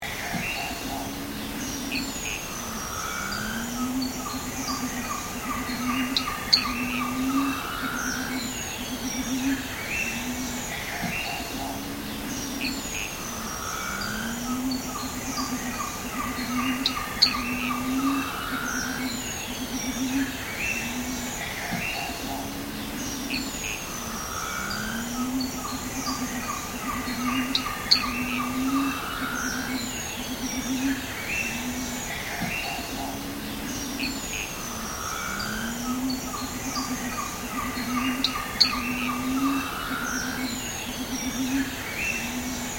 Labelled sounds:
African Olive Pigeon (Columba arquatrix)
- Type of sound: song
- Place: Kimhandu Hill, Kipalu camp, Uluguru South F.R, Morogoro Region, Tanzania
- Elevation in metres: 2145
- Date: 1992-10-22 05:48
- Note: Listen for the coarse/deep series of 'rOOoouh-rOOoouh-rOOoouh' almost rolling. Often very difficult to hear in the forest as it cannot be heard over a great distance